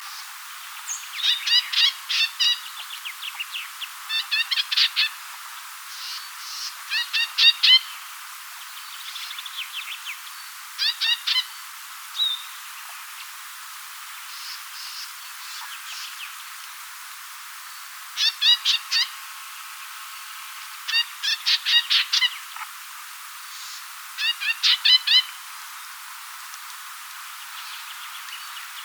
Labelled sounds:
Krüper's Nuthatch (Sitta krueperi)
- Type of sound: call, song
- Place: Ovacık, Kemer, Antalya Province, Turkey
- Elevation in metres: 650
- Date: 2014-06-23 08:20